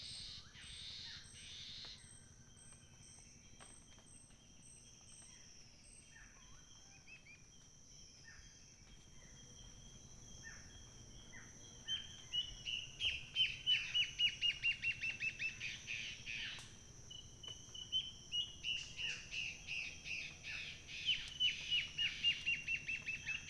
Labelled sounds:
Yellow-browed Antbird (Hypocnemis hypoxantha)
- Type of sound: chur calls and song (duets)
- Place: Anavilhanas Jungle Lodge, municipality of Novo Airão, Rio Negro, Brazil
- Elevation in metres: 200
- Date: 2009-04-04
- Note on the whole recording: After playback; track T1887